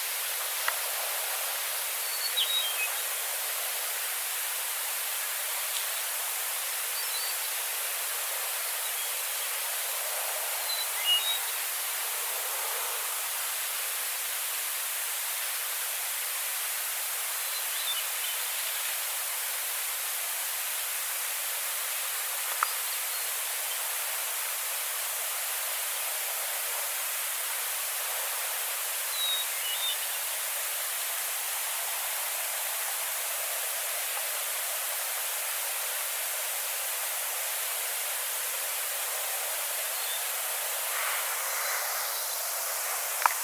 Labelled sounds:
Hermit Thrush (Catharus guttatus)